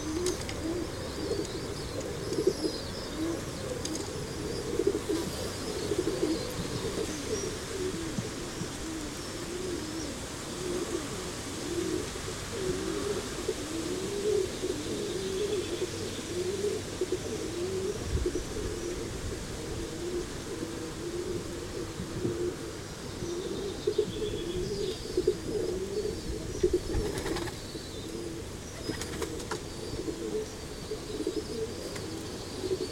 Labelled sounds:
Rock Dove (Columba livia)